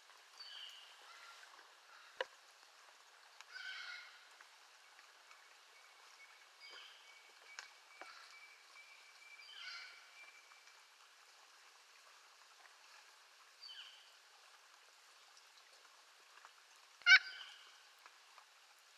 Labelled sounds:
Eared Quetzal (Euptilotis neoxenus)
- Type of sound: song